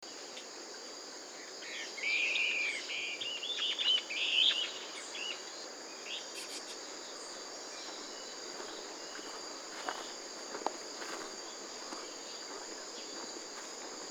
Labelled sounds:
Yellow-bellied Elaenia (Elaenia flavogaster)
- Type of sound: call
- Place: Barinitas, Bolivar, Barinas, Venezuela
- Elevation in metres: 1400
- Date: 2009-02-17 18:00